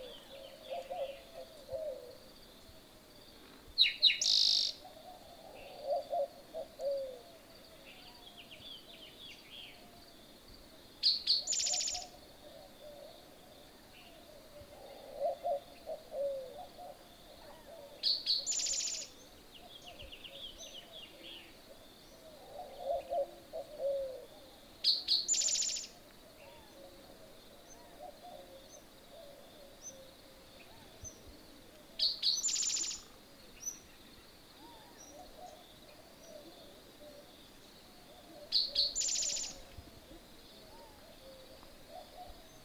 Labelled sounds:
Spotted Towhee (Pipilo maculatus)
- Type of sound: song